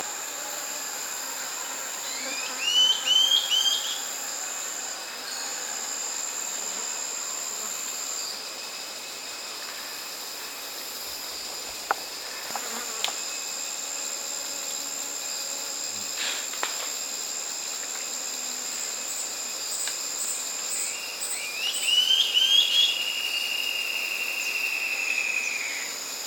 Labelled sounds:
Olivaceous Flatbill (Rhynchocyclus olivaceus)
- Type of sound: song
- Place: Ixiamas (near Alto Madidi), Iturralde, Departamento de La Paz, Bolivia
- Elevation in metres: 280
- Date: 2021-10-26 10:10